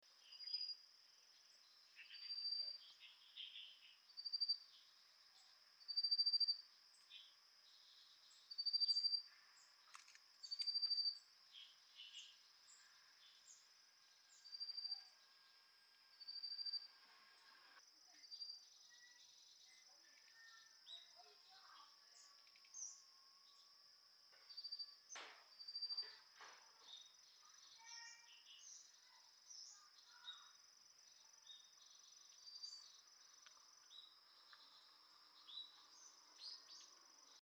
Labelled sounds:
Rufous-faced Warbler (Abroscopus albogularis)
- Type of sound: song
- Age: adult
- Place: Shanghai, Shanghai Shi, Pao Tai Wan Wetland Park, China
- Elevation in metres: 10
- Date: 2023-10-22 09:39